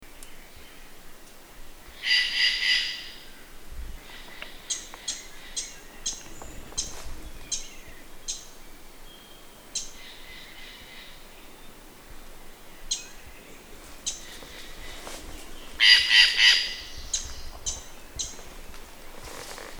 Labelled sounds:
Green Jay (Cyanocorax luxuosus)
- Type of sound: call
- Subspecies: confusus
- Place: track to peak nr Quetzal camp, El Triunfo, Mexico
- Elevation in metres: 2050
- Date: 2015-03-14 07:23